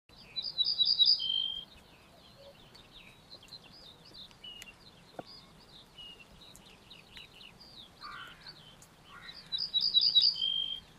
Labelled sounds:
Ortolan Bunting (Emberiza hortulana)
- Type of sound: song
- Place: Brandenburg (near Bad Saarow), Brandenburg, Germany
- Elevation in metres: 60
- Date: 2017-05-13 08:40